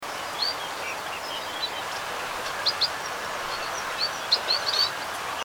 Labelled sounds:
White-rumped Munia (Lonchura striata)
- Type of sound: song
- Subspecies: swinhoei
- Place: Hong Kong, North District, New Territories, China
- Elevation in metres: 5
- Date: 2013-11-09 10:46